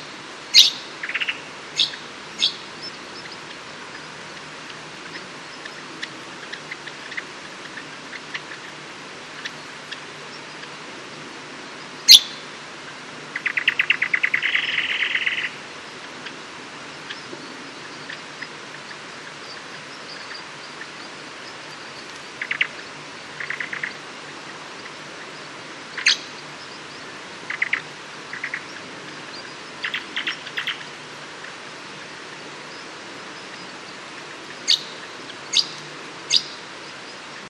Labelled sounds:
Grey-eared Honeyeater (Lichmera incana)
- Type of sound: song